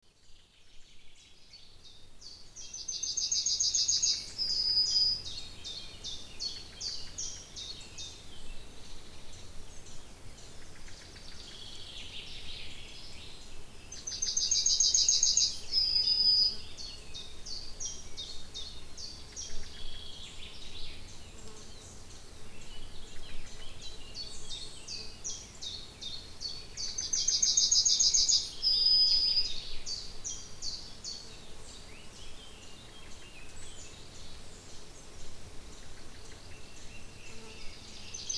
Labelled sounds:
Yellowhammer (Emberiza citrinella)
- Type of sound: song
- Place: Piney, Aube, Champagne-Ardenne, France
- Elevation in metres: 160
- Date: 1991-07-07 16:30